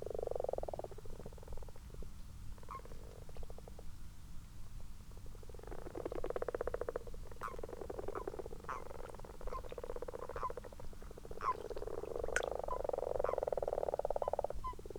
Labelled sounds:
Common Frog (Rana temporaria)
- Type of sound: advertisement call